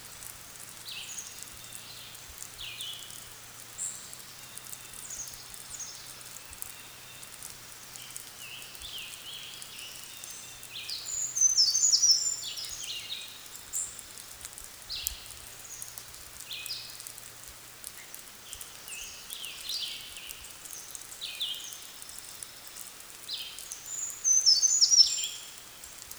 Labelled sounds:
Brown Creeper (Certhia americana)
- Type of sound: song